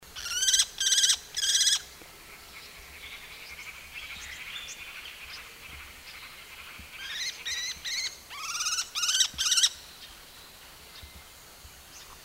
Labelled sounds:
Malagasy Kestrel (Falco newtoni)
- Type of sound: call
- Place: Berenty Reserve, Toliara Prov., Madagascar
- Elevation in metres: 160
- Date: 2013-12-11 07:30